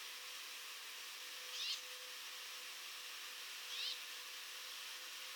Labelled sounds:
Brambling (Fringilla montifringilla)
- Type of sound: nocturnal flight call
- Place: Plaça Vila VNG - Catalunya, Spain
- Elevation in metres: 20
- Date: 2022-03-11 05:10
- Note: NocMig in the catalan coast